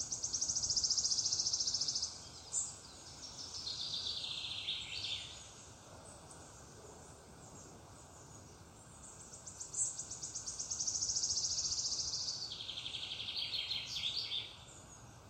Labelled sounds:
Wood Warbler (Phylloscopus sibilatrix)
- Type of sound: song